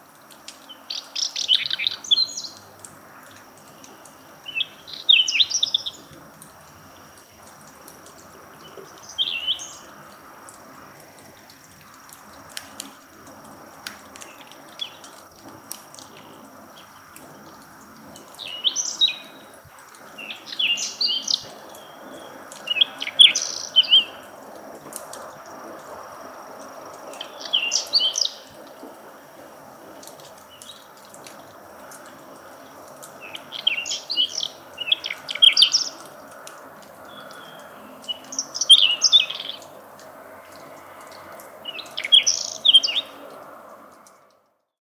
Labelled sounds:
Whinchat (Saxicola rubetra)
- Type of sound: song